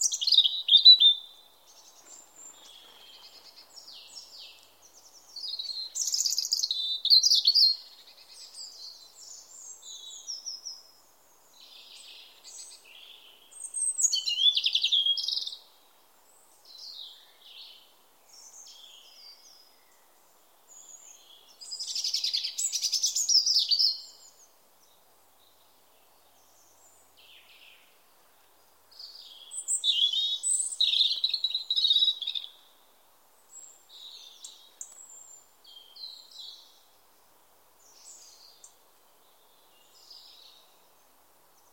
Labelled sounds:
European Robin (Erithacus rubecula)
- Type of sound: song